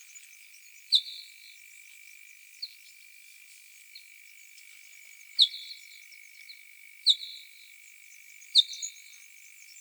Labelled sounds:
New Holland Honeyeater (Phylidonyris novaehollandiae)
- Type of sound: call
- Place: Eugenana, Devonport City Council, Tasmania, Australia
- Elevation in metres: 30
- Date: 2017-02-27 19:19